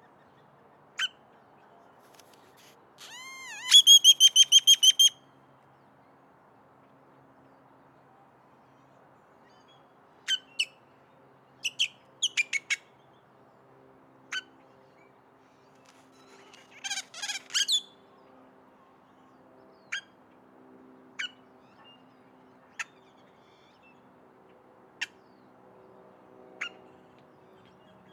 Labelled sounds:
Great-tailed Grackle (Quiscalus mexicanus)